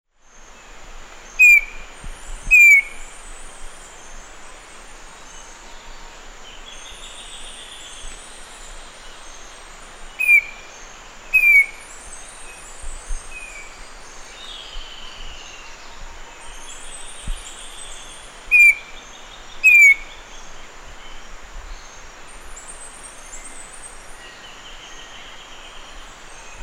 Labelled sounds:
Chestnut-backed Antbird (Poliocrania exsul)
- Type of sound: song
- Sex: male
- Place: Hotel Villa Lapas, Tárcoles, Puntarenas, Costa Rica
- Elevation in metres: 50
- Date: 2018-07-21 05:45
- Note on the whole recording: Singing while foraging at the edge of a treefall and periodically feeding a nearby fledgling. Habitat: older secondary forest with open understory near river